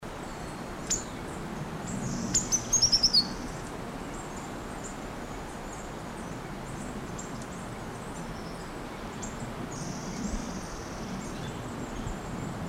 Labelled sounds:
Red-hooded Tanager (Piranga rubriceps)
- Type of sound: song
- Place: Finca La Selva (Quebrada San Jose), sobre Toche, Cajamarca, Tolima, Colombia
- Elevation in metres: 2600
- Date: 1998-07-13 07:15